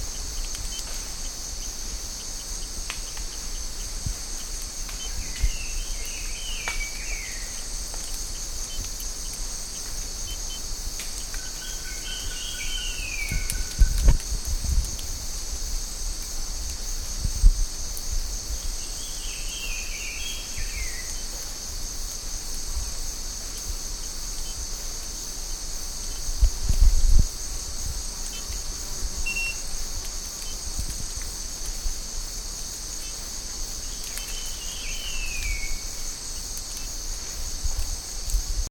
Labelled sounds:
Honeyguide Greenbul (Baeopogon indicator)
- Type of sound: song